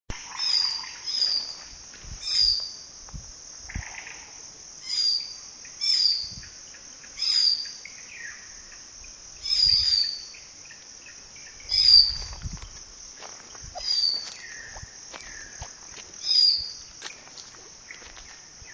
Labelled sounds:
Southern Hill Myna (Gracula indica)
- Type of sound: call
- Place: Thiruvananthapuram, Kerala, India
- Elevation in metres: 400
- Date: 2014-05-12 11:30
- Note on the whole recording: This was spotted in a forest in Thiruvananthapuram district